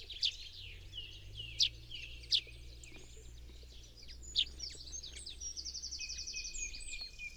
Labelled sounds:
Eurasian Tree Sparrow (Passer montanus)
- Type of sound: call, flight call
- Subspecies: montanus
- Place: Ryedale District (near West Lutton), North Yorkshire, England, United Kingdom
- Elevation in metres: 100
- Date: 2023-05-07 07:38